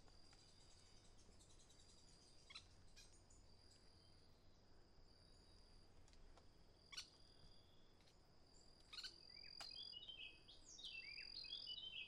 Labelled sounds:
Striped Treehunter (Thripadectes holostictus)
- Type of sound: call